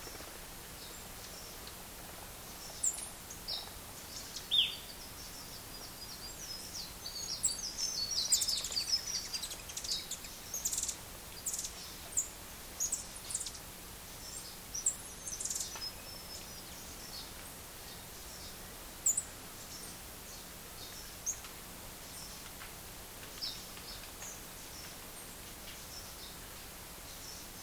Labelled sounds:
Buff-tailed Coronet (Boissonneaua flavescens)
- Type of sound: call